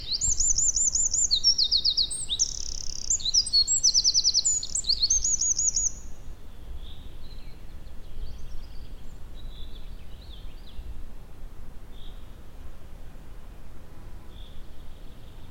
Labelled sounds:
Eurasian Wren (Troglodytes troglodytes)
- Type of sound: song
- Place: Gmina Komańcza, Sanok County, Województwo podkarpackie, Poland
- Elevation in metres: 550
- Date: 2018-06-25 14:00